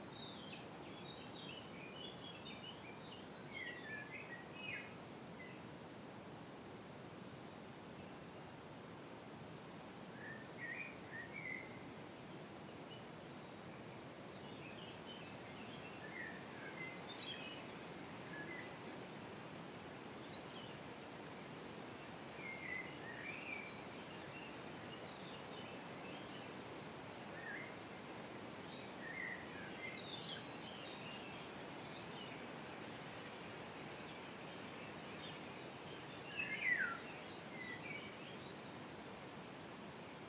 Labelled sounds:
Eurasian Golden Oriole (Oriolus oriolus)
- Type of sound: song